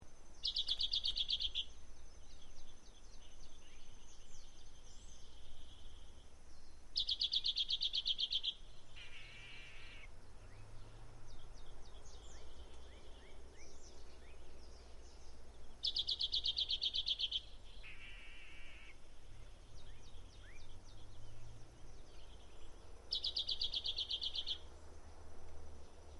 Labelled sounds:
Woodpecker Finch (Camarhynchus pallidus)
- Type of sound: song
- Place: Los Gemelos, Santa Cruz, Galapagos, Ecuador
- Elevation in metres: 480
- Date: 2011-04-02 10:37
- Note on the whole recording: Hawked an insect before taking position on a Scalesia. Bird is making both the chattery notes and the occasional subsequent whiny note